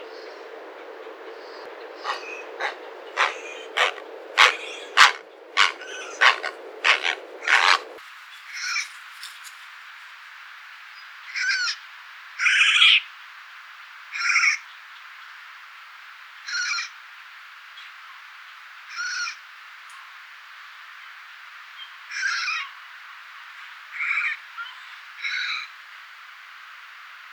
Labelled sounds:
Grey Heron (Ardea cinerea)
- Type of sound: call, flight call
- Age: juvenile
- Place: Pineta della Feniglia, Ansedonia, Grosseto, Italy
- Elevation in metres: 0
- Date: 2012-03-16 17:30